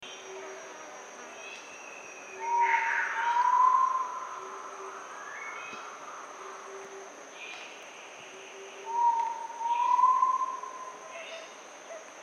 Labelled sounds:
Malayan Peacock-Pheasant (Polyplectron malacense)
- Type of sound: song
- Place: Taman Negara: Merapoh entrance road, Pahang, Malaysia
- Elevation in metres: 180
- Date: 2016-08-22 13:31